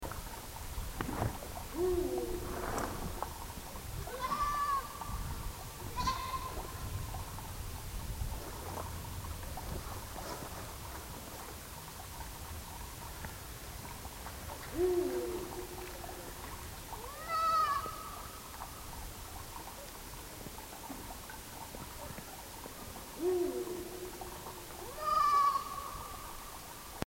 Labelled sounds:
Eurasian Eagle-Owl (Bubo bubo)
- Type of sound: song
- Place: Barranco de las Peñitas, near Vega de Rio Palmas, Fuerteventura, Canary Islands, Spain
- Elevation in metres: 200
- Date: 2017-01-20 18:50
- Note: To our surprise, we found a territorial Eagle-Owl (possibly an escape) on the cliffs at dusk on two consecutive days here. On the recording's background, you can hear goats calling from the steep hills. There was water running below the dam, which held a resident pair of Ruddy Shelducks, too. Recorded with internal microphone of Edirol R09-HR. Same bird as XC356278